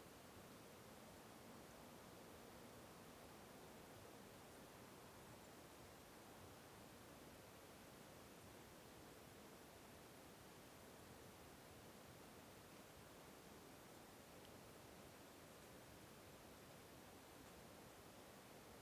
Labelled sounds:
Song Thrush (Turdus philomelos)